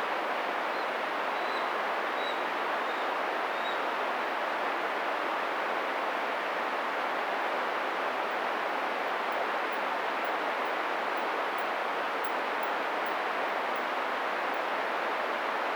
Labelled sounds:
Harris's Hawk (Parabuteo unicinctus)